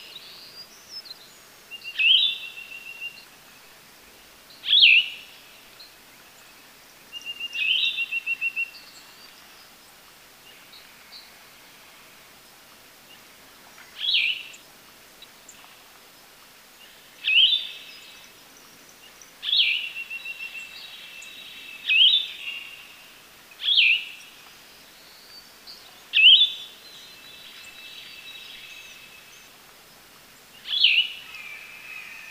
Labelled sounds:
Yellow-throated Vireo (Vireo flavifrons)
- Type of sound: song